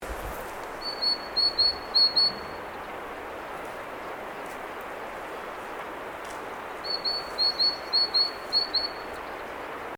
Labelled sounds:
Green-backed Tit (Parus monticolus)
- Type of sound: song
- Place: Dirang, Arunachal Pradesh, India
- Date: 2009-02-12